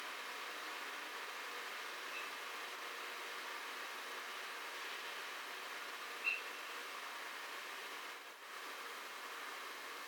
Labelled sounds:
Little Owl (Athene noctua)
- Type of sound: nocturnal flight call
- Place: Plaça Vila VNG - Catalunya, Spain
- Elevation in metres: 20
- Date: 2021-09-21 05:43